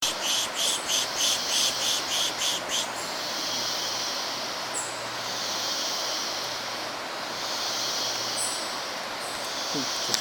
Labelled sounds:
Tawny-crested Tanager (Tachyphonus delatrii)
- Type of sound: call
- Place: Pico Dama, Gracias a Dios Department, Honduras
- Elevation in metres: 280
- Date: 2016-09-25 10:30